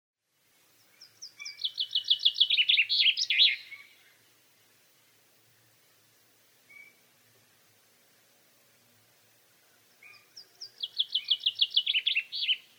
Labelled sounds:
Common Chaffinch (Fringilla coelebs)
- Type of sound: song
- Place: Ledskär, Uppland, Sweden
- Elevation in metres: 50
- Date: 2011-04-25 15:00